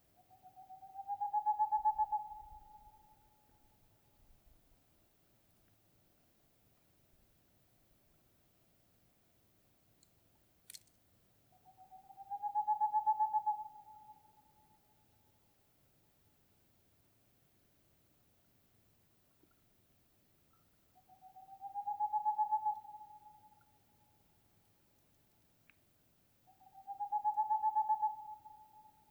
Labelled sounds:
Boreal Owl (Aegolius funereus)
- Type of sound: song